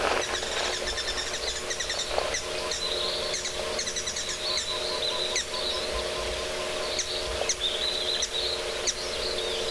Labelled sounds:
Fiery-throated Hummingbird (Panterpe insignis)
- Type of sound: call
- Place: Bajo Gloria, Genesis II Natural Area, Costa Rica
- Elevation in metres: 2300
- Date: 1992-03-24